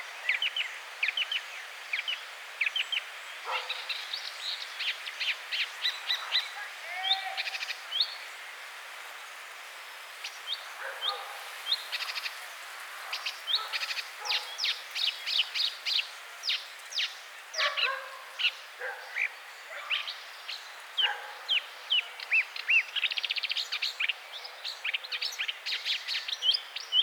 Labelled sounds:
Marsh Warbler (Acrocephalus palustris)
- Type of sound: song